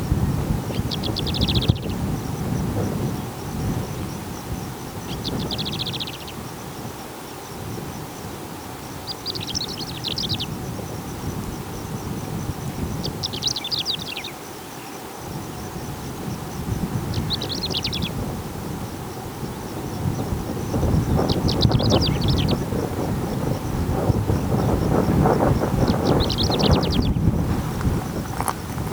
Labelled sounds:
Greater Short-toed Lark (Calandrella brachydactyla)
- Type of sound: song
- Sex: female, male
- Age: adult
- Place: Kuş cenneti kuş gözlem kulesi, Silifke, Mersin, Turkey
- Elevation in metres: 0
- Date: 2023-05-05 14:00